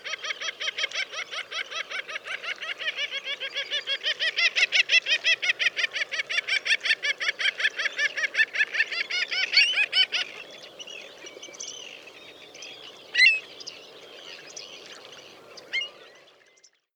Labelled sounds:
Common Gull (Larus canus)